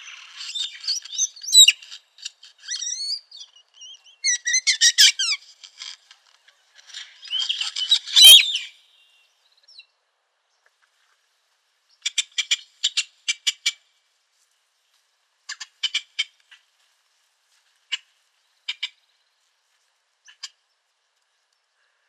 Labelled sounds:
Great-tailed Grackle (Quiscalus mexicanus)